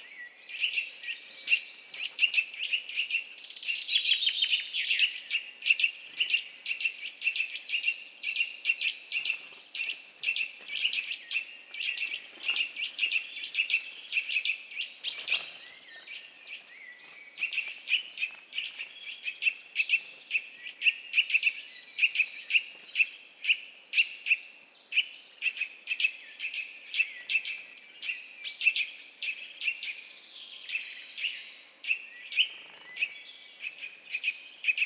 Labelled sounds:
Eurasian Nuthatch (Sitta europaea)
- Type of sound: call